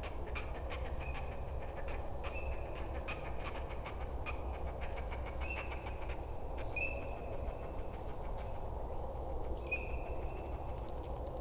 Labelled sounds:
Red-necked Grebe (Podiceps grisegena)
- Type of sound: song